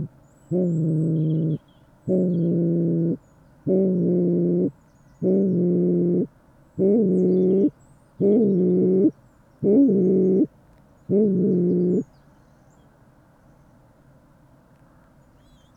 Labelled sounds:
Stock Dove (Columba oenas)
- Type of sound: call